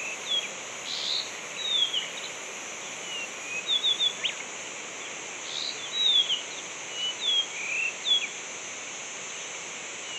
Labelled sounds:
Brown Scrub Robin (Cercotrichas signata)
- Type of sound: song